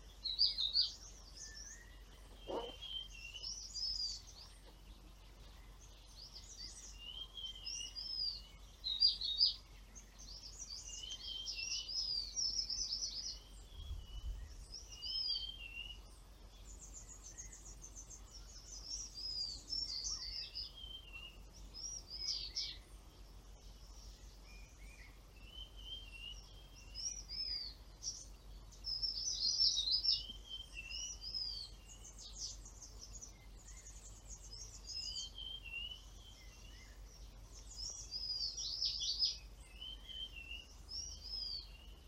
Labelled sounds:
Whistler's Warbler (Phylloscopus whistleri)
- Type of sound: song
- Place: Loleygaon, West Bengal, India
- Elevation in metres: 1700
- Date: 2018-04-15 08:26